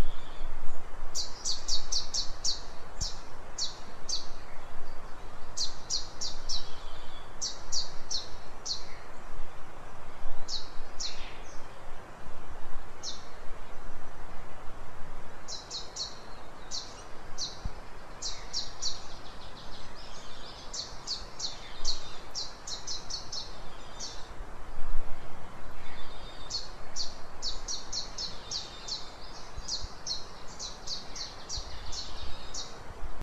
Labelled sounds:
Chestnut-capped Warbler (Basileuterus delattrii)
- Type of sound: call